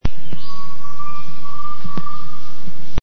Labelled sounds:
Undulated Tinamou (Crypturellus undulatus)
- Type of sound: song
- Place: Explorer's Inn, Tambopata, Peru